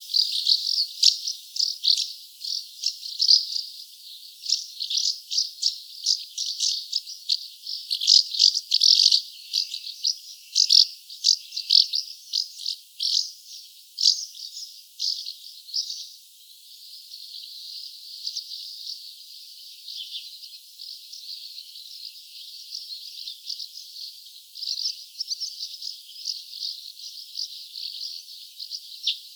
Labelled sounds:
Common House Martin (Delichon urbicum)
- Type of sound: call
- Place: Augsburg, Siebenbrunner Strasse, (We), Germany
- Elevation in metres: 500
- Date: 2013-08-08 08:30